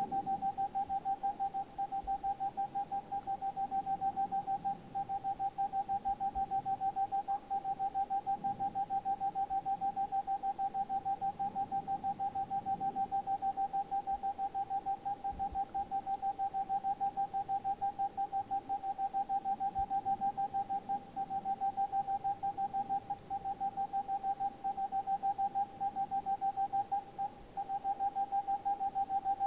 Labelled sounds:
Boreal Owl (Aegolius funereus)